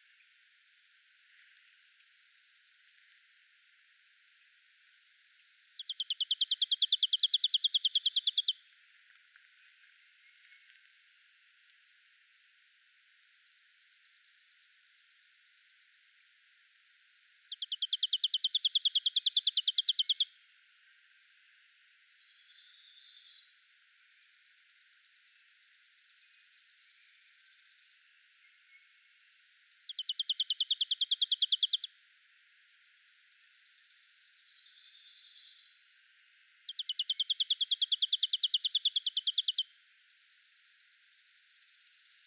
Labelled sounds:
Chipping Sparrow (Spizella passerina)
- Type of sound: song